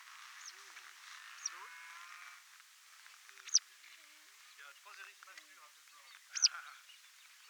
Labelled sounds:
Citrine Wagtail (Motacilla citreola)
- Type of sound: flight call
- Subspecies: citreola
- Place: Altanteel, Zereg, Khovd, Mongolia
- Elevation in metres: 1100
- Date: 2022-10-02 09:30